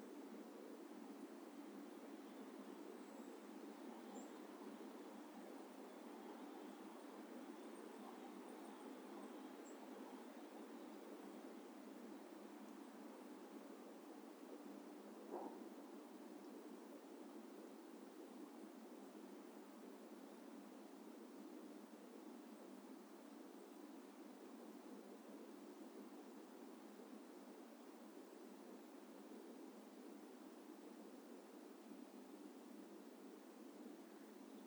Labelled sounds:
Goldcrest (Regulus regulus)
- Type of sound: call